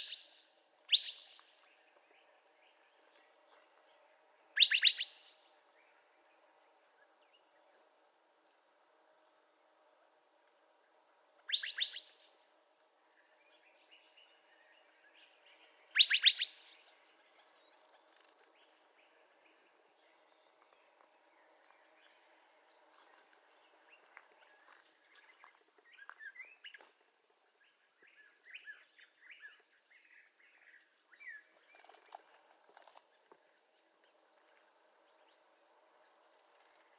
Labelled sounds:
Curve-billed Thrasher (Toxostoma curvirostre)